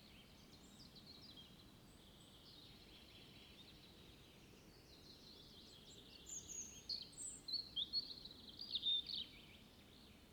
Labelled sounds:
European Robin (Erithacus rubecula)
- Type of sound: song